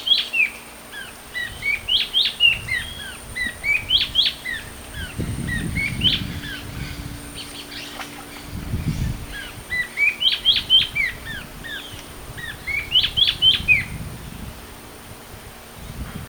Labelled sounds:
Amazonian Streaked Antwren (Myrmotherula multostriata)
- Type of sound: song